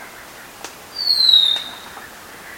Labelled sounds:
Spot-throat (Modulatrix stictigula)
- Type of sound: call
- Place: Suni camp, Chita Forest, southern Udzungwa Scarp, Tanzania
- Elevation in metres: 1502
- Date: 2019-07-20 07:11